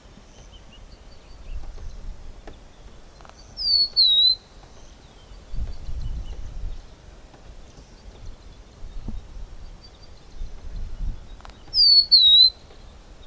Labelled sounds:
Rufous-naped Lark (Mirafra africana)
- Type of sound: call